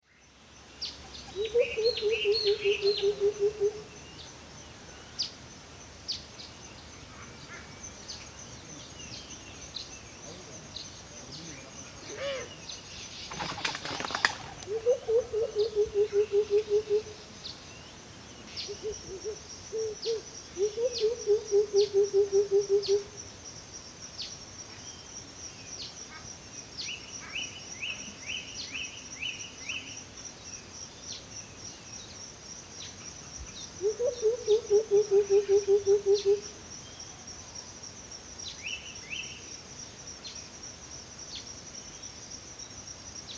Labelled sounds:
Senegal Coucal (Centropus senegalensis)
- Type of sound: song
- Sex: male
- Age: adult
- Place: Tramore Estate, Banket, Mashonaland West Province, Zimbabwe
- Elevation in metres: 1300
- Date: 1992-12-30 09:00
- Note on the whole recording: A bird singing from mid-stratum in thicket vegetation in a rural farm garden. Original recording analogue; converted to digital. Recording modified slightly, using high pass filtering and normalization